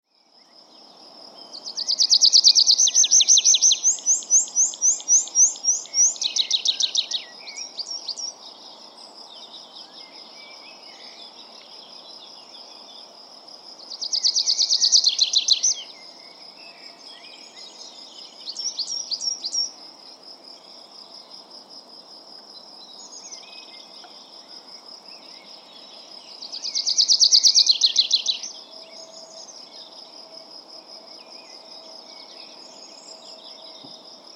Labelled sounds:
Tree Pipit (Anthus trivialis)
- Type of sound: song
- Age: adult
- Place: San Vicenzo de Marantes, Busto, Santiago de Compostela, A Coruña, Galicia, Spain
- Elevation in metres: 300
- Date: 2022-05-21 16:30